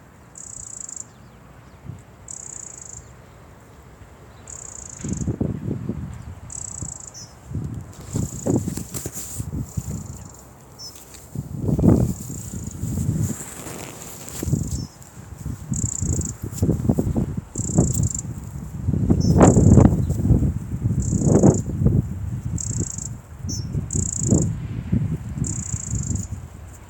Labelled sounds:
Dunnock (Prunella modularis)